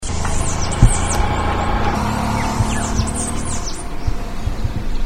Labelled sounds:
Bananaquit (Coereba flaveola)
- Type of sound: song
- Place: Municipio de Pandi (cundinamarca)_4° 11' 39'' N, 74°29' 26'', Colombia
- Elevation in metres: 850
- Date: 2009-08-21 08:00